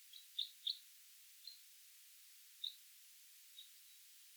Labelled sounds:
Red Crossbill (Loxia curvirostra)
- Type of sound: flight call
- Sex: male
- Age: adult
- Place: Gmina Łabowa (near Krynica-Zdrój), nowosądecki, Małopolskie, Poland
- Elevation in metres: 850
- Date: 2021-03-14 12:00